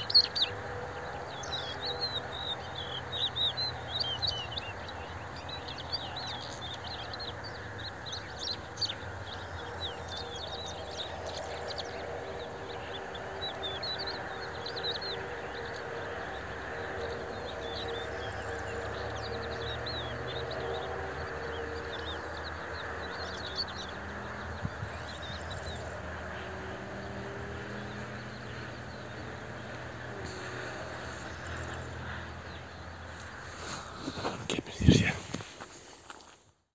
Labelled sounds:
Crested Lark (Galerida cristata)